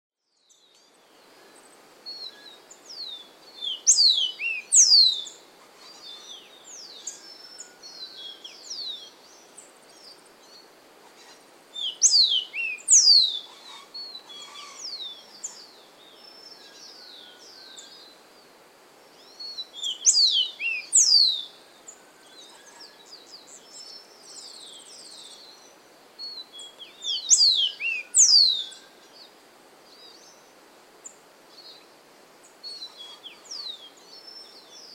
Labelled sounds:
Rufous-collared Sparrow (Zonotrichia capensis)
- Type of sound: song
- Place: DCS Campoalegre - Carretera entrada San Vicente, Santa Rosa de Cabal, Risaralda, Colombia
- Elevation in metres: 2600
- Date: 2023-04-20 08:30